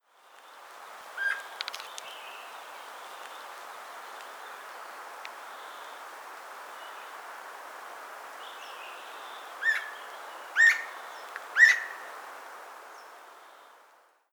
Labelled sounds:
Siberian Jay (Perisoreus infaustus)
- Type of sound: call
- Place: Sorsele Municipality, Västerbottens län, Sweden
- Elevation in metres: 480
- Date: 2019-06-12 11:00